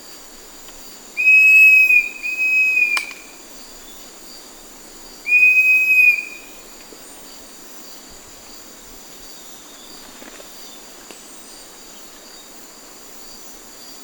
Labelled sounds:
Cinereous Mourner (Laniocera hypopyrra)
- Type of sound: song